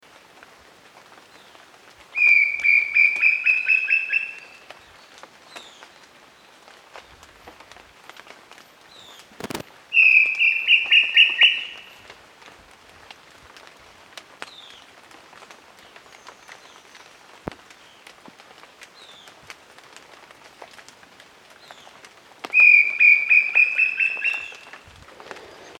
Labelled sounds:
Brown Tinamou (Crypturellus obsoletus)
- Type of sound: call
- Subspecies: obsoletus
- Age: adult
- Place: Mata dos Caetés, Vargem Alta-ES, Espírito Santo, Brazil
- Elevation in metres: 950
- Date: 2020-11-23 07:00